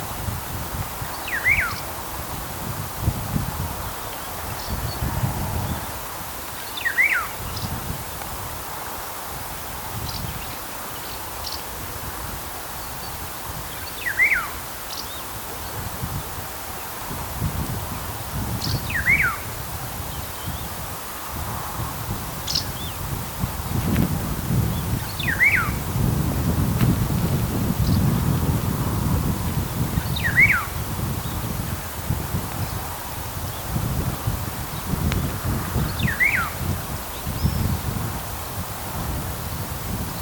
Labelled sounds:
Eurasian Golden Oriole (Oriolus oriolus)
- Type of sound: song
- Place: Arroyo Chozas, Embalse de Santillana (near Manzanares el Real), Madrid, Comunidad de Madrid, Spain
- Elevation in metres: 900
- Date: 2021-05-03 09:30